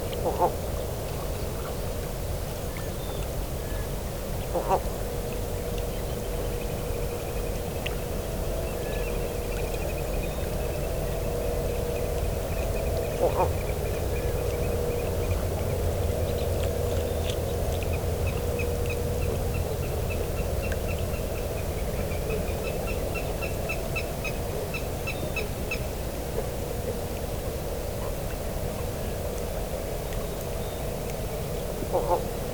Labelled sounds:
Reddish Egret (Egretta rufescens)
- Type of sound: call
- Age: adult
- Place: Topolobampo, Ahome, Sinaloa, Mexico
- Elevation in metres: 40
- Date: 2020-03-03 08:30